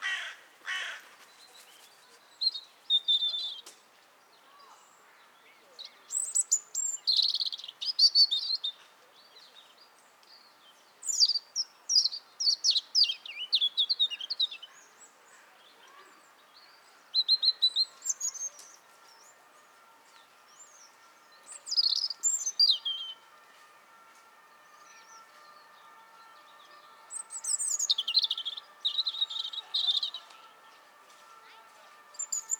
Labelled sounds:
European Robin (Erithacus rubecula)
- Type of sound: song